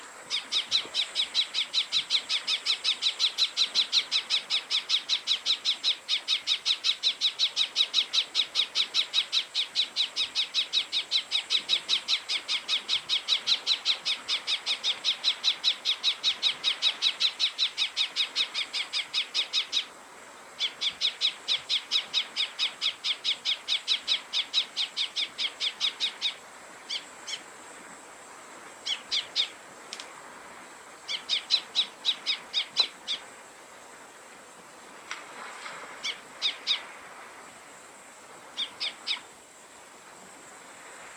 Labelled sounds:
Scarlet-chested Sunbird (Chalcomitra senegalensis)
- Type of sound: call
- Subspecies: gutturalis
- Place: San Sebastian, Vilankulo, Inhambane Province, Mozambique
- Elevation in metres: 0
- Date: 2021-05-15 05:50
- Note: Aggressive call near flowering mistletoe